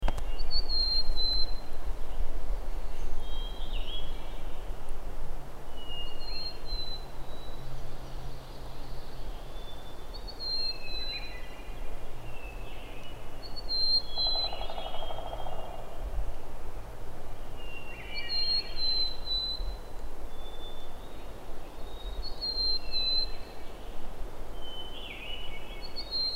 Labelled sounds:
Mountain Chickadee (Poecile gambeli)
- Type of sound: song
- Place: Stoner Mesa, San Juan NF, Dolores County, Colorado, United States
- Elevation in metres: 3100
- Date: 2016-06-24 16:29
- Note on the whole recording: Natural song from bird moving through midstory of spruce-fir forest by trailhead